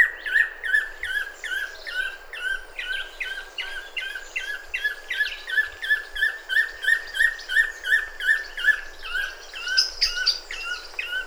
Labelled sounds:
Buff-throated Woodcreeper (Xiphorhynchus guttatus)
- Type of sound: canto